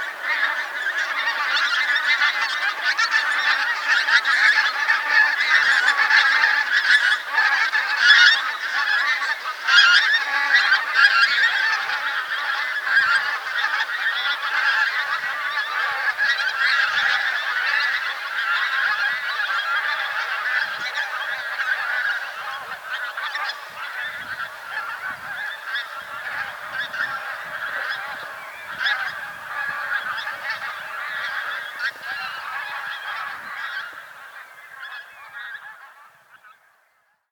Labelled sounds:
Pink-footed Goose (Anser brachyrhynchus)